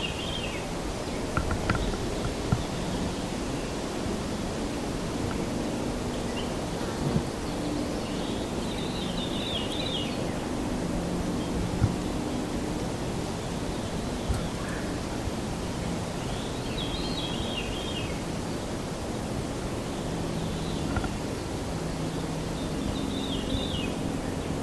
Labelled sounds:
Veery (Catharus fuscescens)
- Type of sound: song